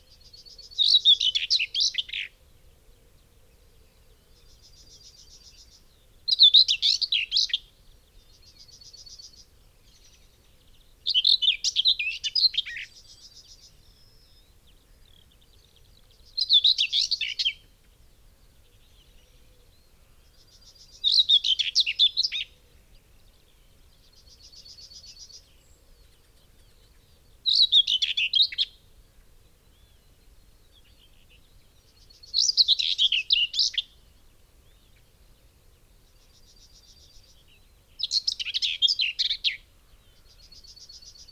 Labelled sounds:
Common Whitethroat (Curruca communis)